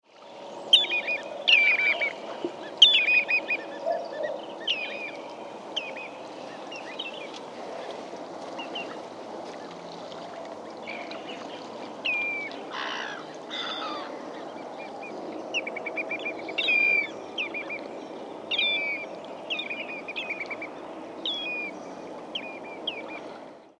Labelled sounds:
Common Redshank (Tringa totanus)
- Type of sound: alarm call, flight call
- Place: Touza das Aceñas, O Carreirón, Arousa, Pontevedra, Galicia, Spain
- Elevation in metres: 0
- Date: 2022-01-28 17:00